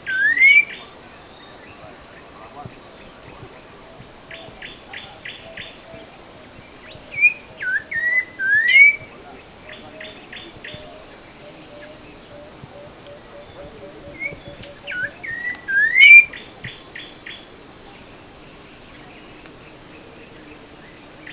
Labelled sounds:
Tanzanian Illadopsis (Illadopsis distans)
- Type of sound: song